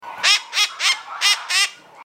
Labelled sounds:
Red-masked Parakeet (Psittacara erythrogenys)
- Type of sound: call
- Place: Jorupe NR, Loja, Ecuador
- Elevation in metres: 650
- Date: 2018-03-26